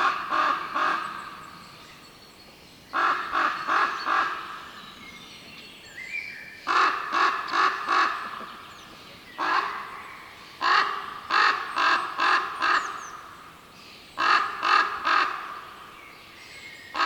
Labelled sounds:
Northern Raven (Corvus corax)